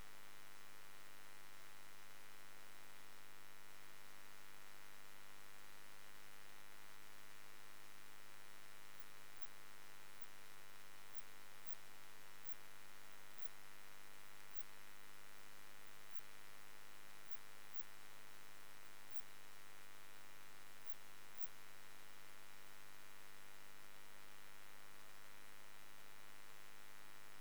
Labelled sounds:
Pink Bright Bush-cricket (Poecilimon roseoviridis)
- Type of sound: calling song